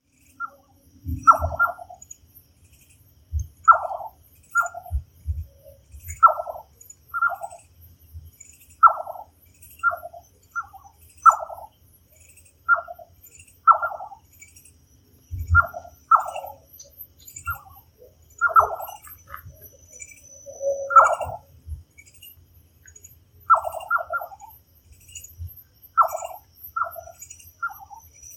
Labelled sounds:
Jerdon's Nightjar (Caprimulgus atripennis)
- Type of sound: call
- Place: Lakshankata, Bankura, West Bengal, India
- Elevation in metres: 260
- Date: 2021-04-10 21:30